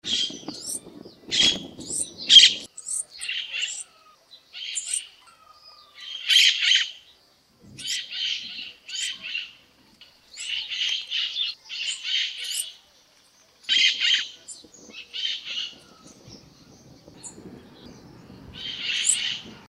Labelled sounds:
Finsch's Parakeet (Psittacara finschi)
- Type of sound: call
- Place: Estación Biológica Las Cruces, San Vito de Coto Brus, Puntarenas, Costa Rica
- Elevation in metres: 1500
- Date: 2012-07-05
- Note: Filtered for wind noise. Several birds, some in a fruiting tree, others flying around it